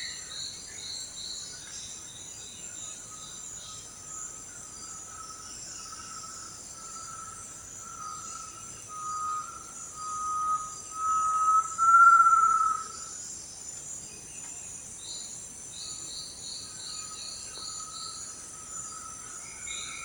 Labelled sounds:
Great Tinamou (Tinamus major)
- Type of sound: song